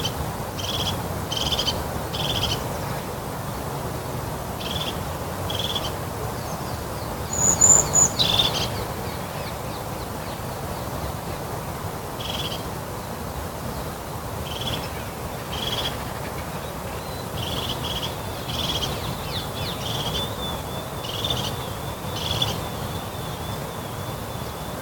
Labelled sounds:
European Crested Tit (Lophophanes cristatus)
- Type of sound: song